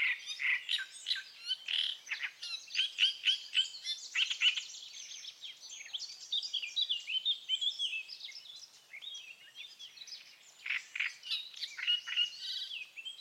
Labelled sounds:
Great Reed Warbler (Acrocephalus arundinaceus)
- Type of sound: song